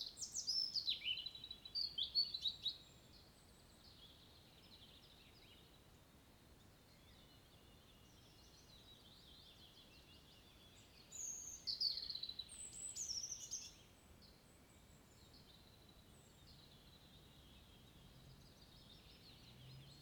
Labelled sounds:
European Robin (Erithacus rubecula)
- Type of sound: song